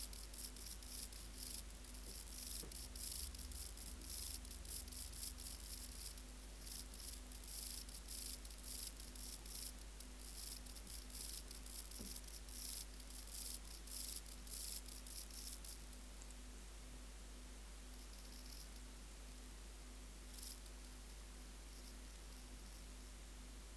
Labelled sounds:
Chorthippus karelini
- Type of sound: courtship song